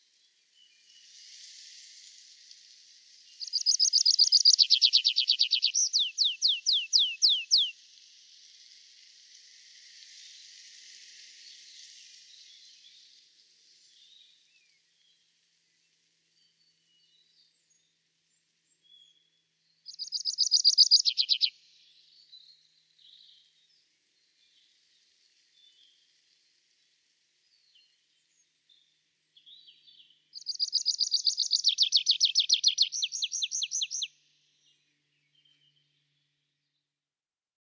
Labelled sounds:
Tree Pipit (Anthus trivialis)
- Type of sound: song